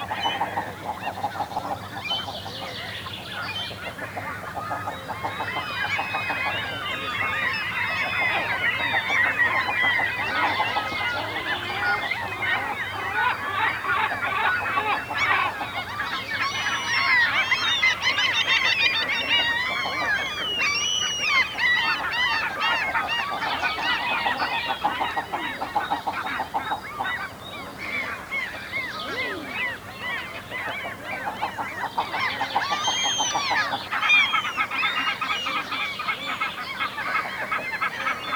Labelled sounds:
Common Eider (Somateria mollissima)
- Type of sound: song